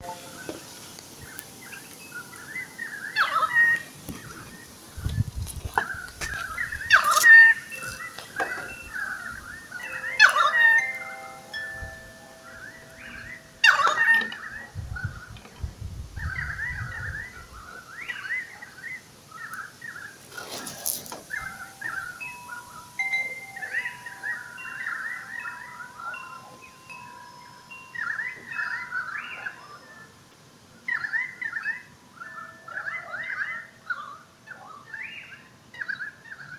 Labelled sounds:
Pied Currawong (Strepera graculina)
- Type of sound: flight call, song
- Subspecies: graculina
- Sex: male
- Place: Faulconbridge, Blue Mountains City Council, New South Wales, Australia
- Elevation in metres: 480
- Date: 2018-11-17 15:55
- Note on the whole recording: Group of currawongs with a variety of calls. Was overcast and had some brief drops of rain, followed by more rain later. Not a lot of vocalizations due to the time of day. Silenced some noise. Normalized the whole thing, then sections outside of the loudest noises to boost background noise. Recorded on a deck at the back of the house, about 5-10 m above ground. This is typical dry sclerophyll forest on a ridge with eucalypts and casuarinas dominating the canopy. There are intermittent creeks (more like ponds along the creekline as of Nov 2018) at the valley bottoms east and west about 200 m away